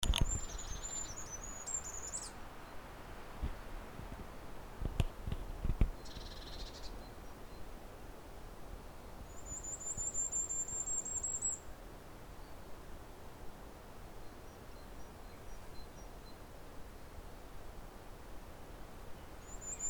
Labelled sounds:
Common Firecrest (Regulus ignicapilla)
- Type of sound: song
- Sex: male
- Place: Nyköping--Horn, Sweden
- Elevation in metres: 20
- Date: 2020-04-16 14:50
- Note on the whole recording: This firecrest is singing intensive. It is interesting that sometimes the bird sing like a goldcrest. You can hear that in the beginning of the recording